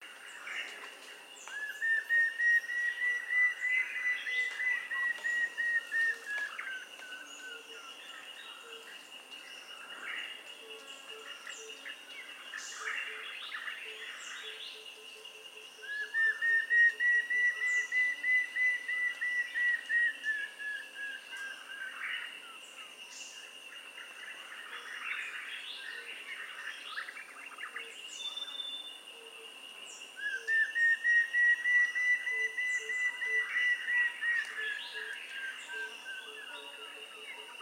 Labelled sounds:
Chocolate-backed Kingfisher (Halcyon badia)
- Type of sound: song
- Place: Ankwadum, Abuakwa South, Eastern Region, Ghana
- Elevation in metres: 420
- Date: 2023-01-10 08:00